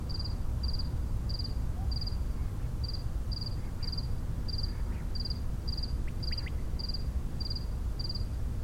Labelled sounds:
Common Quail (Coturnix coturnix)
- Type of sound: nocturnal flight call
- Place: Fléron, Liège, Wallonie, Belgium
- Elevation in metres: 200
- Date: 2022-05-11 02:27
- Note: Migrating bird. Flight call + song